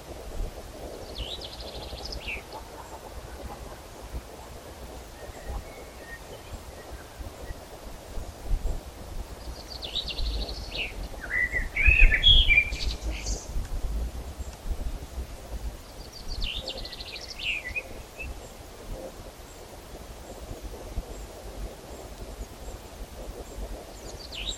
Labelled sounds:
Common Blackbird (Turdus merula)
- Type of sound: song